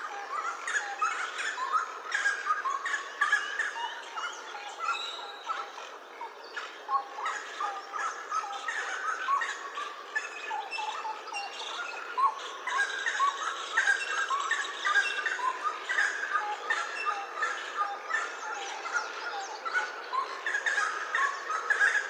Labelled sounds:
Grey-cowled Wood Rail (Aramides cajaneus)
- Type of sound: song